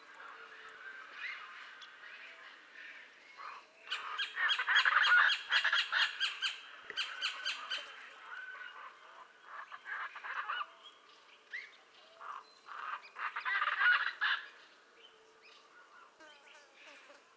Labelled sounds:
Rufous-bellied Chachalaca (Ortalis wagleri)
- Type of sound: song